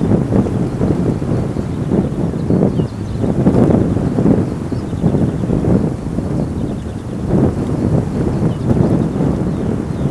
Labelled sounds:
Eurasian Skylark (Alauda arvensis)
- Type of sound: song